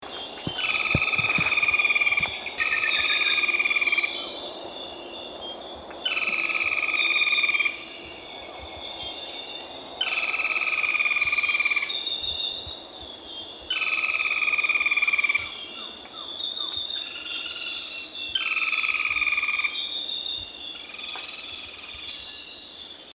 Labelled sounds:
Olive-backed Foliage-gleaner (Automolus infuscatus)
- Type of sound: song
- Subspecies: purusianus
- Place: Tupana lodge, Amazonas, Brazil
- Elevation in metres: 40
- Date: 2020-08-16 07:00